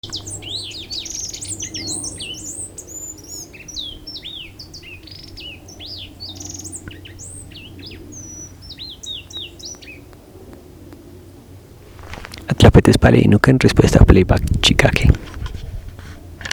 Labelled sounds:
Pale-naped Brushfinch (Atlapetes pallidinucha)
- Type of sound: song
- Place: Parque Chicaque, Cundinamarca, Colombia
- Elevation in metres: 2600
- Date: 2014-06-08 08:30